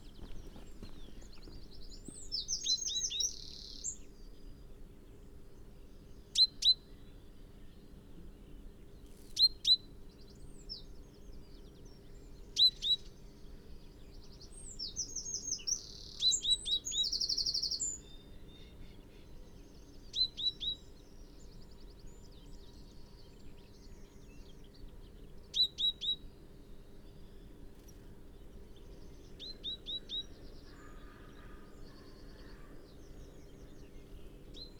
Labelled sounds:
Great Tit (Parus major)
- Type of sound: call
- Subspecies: newtoni
- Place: Ryedale District, (near Weaverthorpe), North Yorkshire, England, United Kingdom
- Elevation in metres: 110
- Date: 2020-04-19 06:38